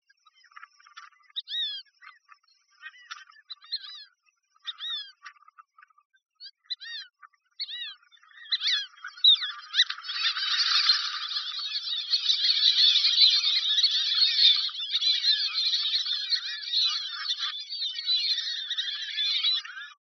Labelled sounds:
Fulvous Whistling Duck (Dendrocygna bicolor)
- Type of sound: call, flight call, flight calls
- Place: Reserva Biológica do Mato Grande - Arroio Grande, Rio Grande do Sul, Brazil
- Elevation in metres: 0
- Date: 2008-05-17 13:27
- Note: wind noise filtered